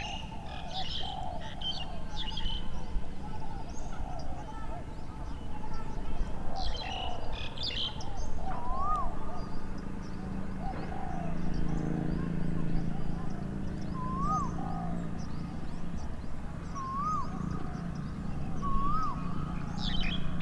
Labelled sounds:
Asian Koel (Eudynamys scolopaceus)
- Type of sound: song